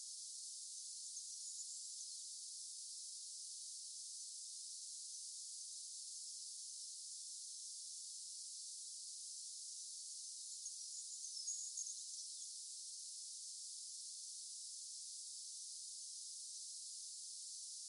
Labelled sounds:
Goldcrest (Regulus regulus)
- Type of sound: song